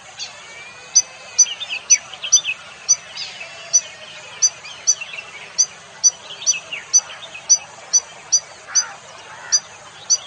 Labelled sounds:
Broad-tailed Grassbird (Schoenicola platyurus)